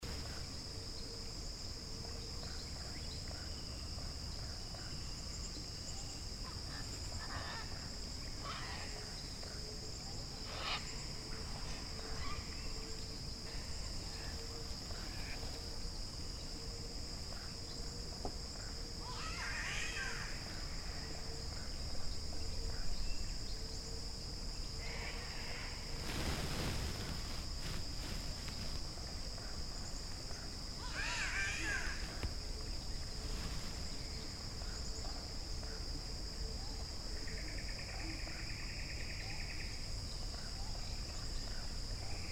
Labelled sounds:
Spotted Catbird (Ailuroedus maculosus)
- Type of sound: call
- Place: Danbulla, Tablelands Regional, Queensland, Australia
- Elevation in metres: 700
- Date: 2010-10-05 07:00
- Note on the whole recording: And a woodpecker is working on on a tree